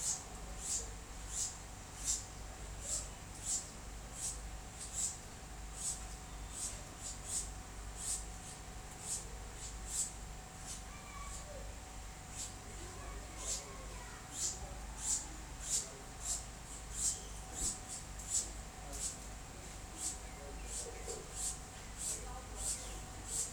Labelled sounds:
Compact Weaver (Ploceus superciliosus)